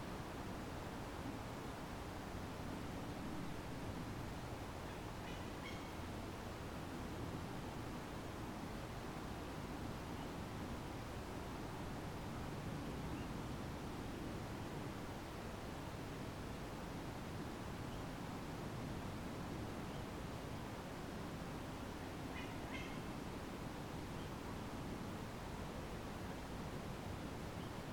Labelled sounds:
Tawny Owl (Strix aluco)